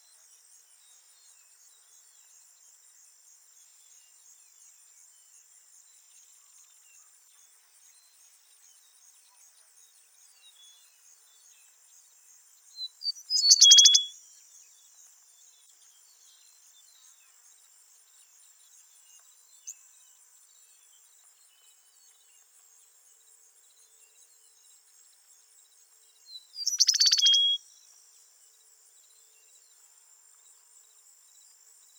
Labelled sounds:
Eastern Meadowlark (Sturnella magna)